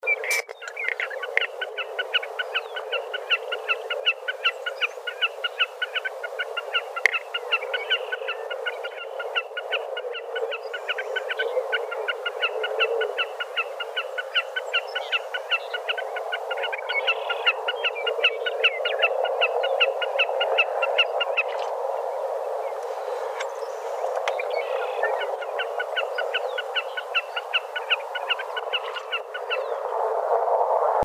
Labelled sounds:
Wilson's Snipe (Gallinago delicata)
- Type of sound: call
- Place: University of Wyoming (near Laramie), Albany, Wyoming, United States
- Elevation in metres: 2200
- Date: 2013-05-13 09:30